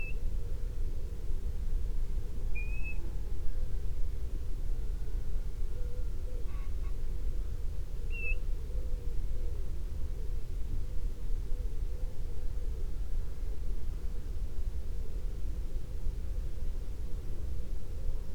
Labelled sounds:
European Golden Plover (Pluvialis apricaria)
- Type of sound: flight call
- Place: Ryedale District (near West Lutton), North Yorkshire, England, United Kingdom
- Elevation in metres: 100
- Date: 2010-08-22 07:00
- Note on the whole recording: Golden plover call ... not filtered ... parabolic